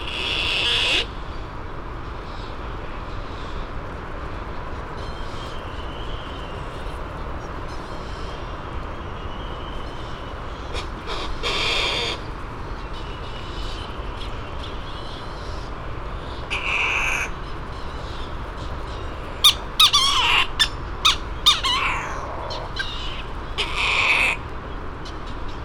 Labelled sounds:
Bonin Petrel (Pterodroma hypoleuca)